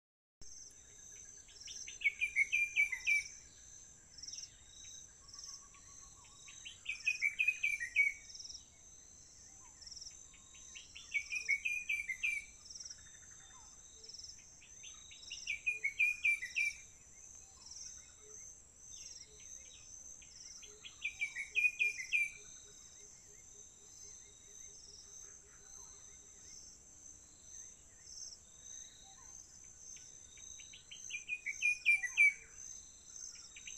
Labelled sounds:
Puvel's Illadopsis (Illadopsis puveli)
- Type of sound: song
- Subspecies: puveli
- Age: adult
- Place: Zortarpa, Yarmein, Nimba, Liberia
- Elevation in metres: 550
- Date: 2021-03-01 08:38
- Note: In dense bush